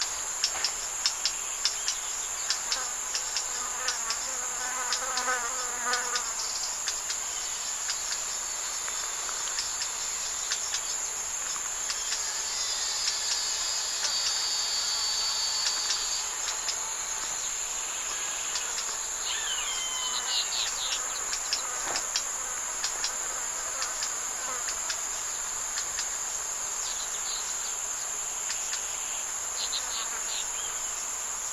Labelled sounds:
Green Kingfisher (Chloroceryle americana)
- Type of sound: call
- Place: Candiota, Candiota, Rio Grande do Sul, Brazil
- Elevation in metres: 220
- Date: 2015-01-27 10:30